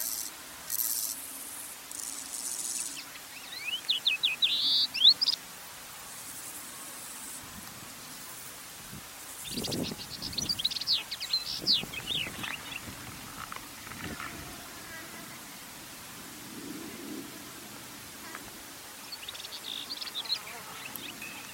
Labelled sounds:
Thekla's Lark (Galerida theklae)
- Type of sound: song